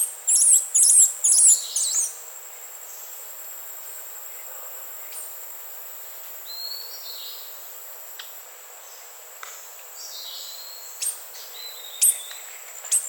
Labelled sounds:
Grey-headed Tanager (Eucometis penicillata)
- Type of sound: song